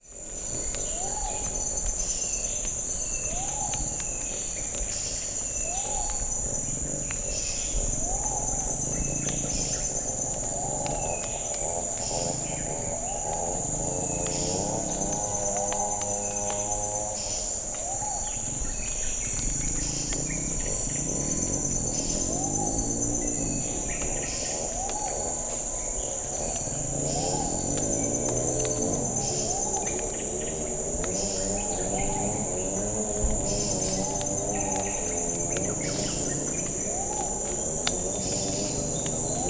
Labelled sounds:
Barusan Cuckoo-Dove (Macropygia modiglianii)
- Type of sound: song
- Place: Siberut Selatan, Kabupaten Kepulauan Mentawai, Sumatera Barat, Indonesia
- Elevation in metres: 30
- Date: 2018-03-07 08:25
- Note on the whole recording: A low "whoop" note. Unseen bird. Identified 23 August 2018 from comparison to other recordings